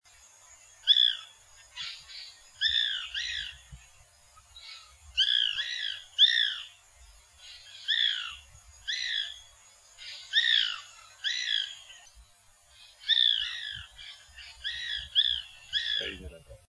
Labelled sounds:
White Woodpecker (Melanerpes candidus)
- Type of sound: call
- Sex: female, male
- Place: Estancia S. Juan Poriahu, Corrientes -27.42, -57.11, Argentina
- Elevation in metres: 70
- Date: 1998-05-10 10:00
- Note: Five woodpeckers feeding avocados in an avocado tree